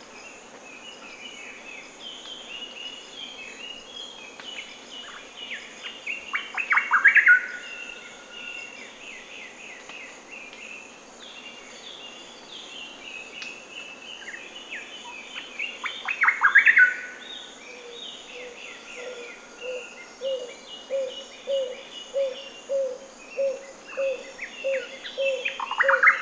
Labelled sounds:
Eastern Nicator (Nicator gularis)
- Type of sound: song